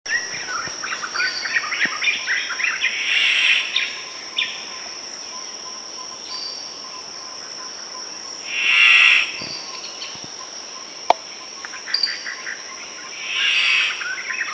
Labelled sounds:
Willard's Sooty Boubou (Laniarius willardi)
- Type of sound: alarm call
- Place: Buhoma2, Bwindi Impenetrable Forest, Uganda
- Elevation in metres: 1500
- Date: 2012-09-05 12:30
- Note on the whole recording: Scolding. Greenbul sp. in the background